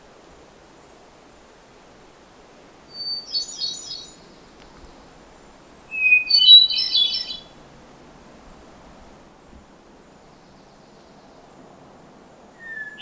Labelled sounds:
Hermit Thrush (Catharus guttatus)
- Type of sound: song